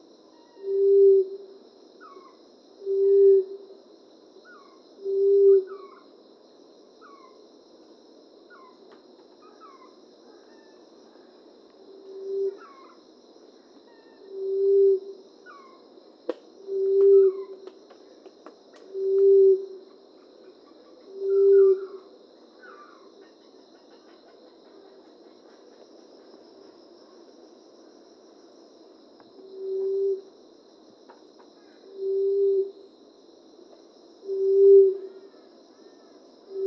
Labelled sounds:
Common Emerald Dove (Chalcophaps indica)